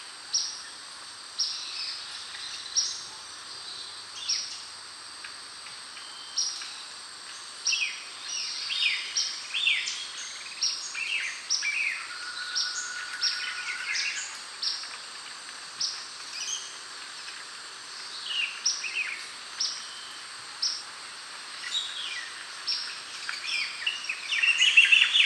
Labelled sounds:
Scarlet-rumped Cacique (Cacicus microrhynchus)
- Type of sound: call